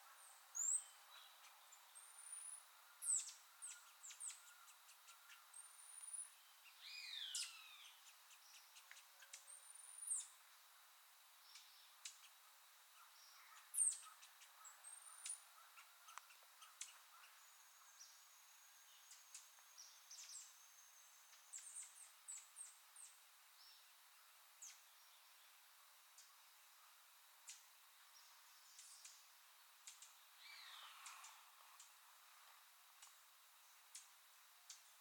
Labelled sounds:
Orange-breasted Fruiteater (Pipreola jucunda)
- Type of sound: call
- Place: Nanegalito (near Tandayapa), Distrito Metropolitano de Quito, Pichincha, Ecuador
- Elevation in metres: 1800
- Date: 2023-09-12 07:30